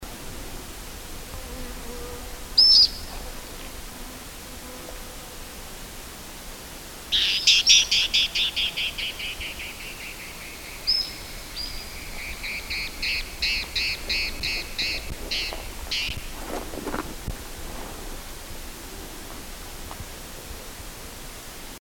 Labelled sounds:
Straight-billed Earthcreeper (Ochetorhynchus ruficaudus)
- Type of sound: call
- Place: Salta: Los Colorados (5), PN Cardones, Argentina
- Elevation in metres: 2800
- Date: 2019-11-17 07:15
- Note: Only the call at start is clear